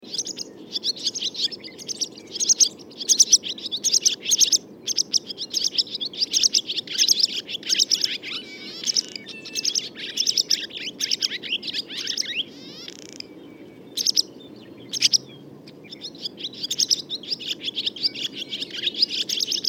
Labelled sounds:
Barn Swallow (Hirundo rustica)
- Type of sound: song
- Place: Grizzly Island Wildlife Area, Solano County, California, United States
- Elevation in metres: 0
- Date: 2016-04-06 08:22